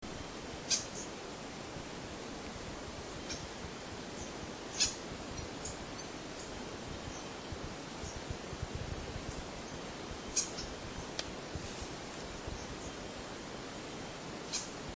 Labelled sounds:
Slaty Tanager (Creurgops dentatus)
- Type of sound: Call
- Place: Abra Maruncunca, Puno, Peru
- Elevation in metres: 2000
- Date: 2006-05-18 9:30